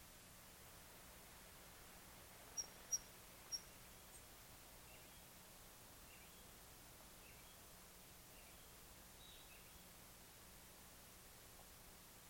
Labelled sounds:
Bluish Flowerpiercer (Diglossa caerulescens)
- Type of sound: call
- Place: Sonsón, Antioquia, Vereda San Francisco, Cerro de las Palomas, Páramo de Sonsón, Colombia
- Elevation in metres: 3000
- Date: 2010-01-05 08:00
- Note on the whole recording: Ref Tape OHM66B 0241. Un individuo observado en borde de bosque, en estrato medio a 6 m en arbustos. 15 m del micrófono. Vocalización natural